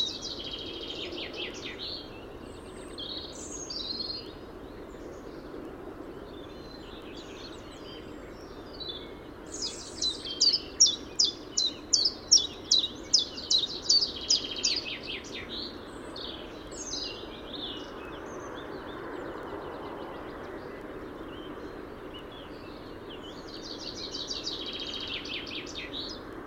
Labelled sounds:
Common Chiffchaff (Phylloscopus collybita)
- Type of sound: song